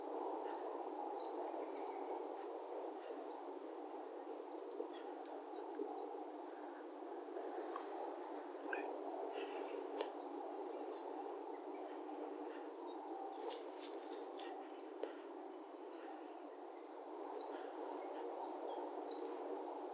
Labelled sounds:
Short-toed Treecreeper (Certhia brachydactyla)
- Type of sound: call
- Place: Bobingen / Schwettinger -in Bayern, Germany
- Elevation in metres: 516
- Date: 2018-09-26